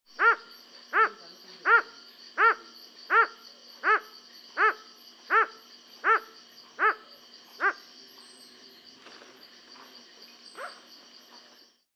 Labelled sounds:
Indian Scops Owl (Otus bakkamoena)
- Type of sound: call
- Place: Thattekad--The Hornbill Camp, Ernakulam County, Kerala, India
- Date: 2017-04-11 20:30
- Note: Alarm call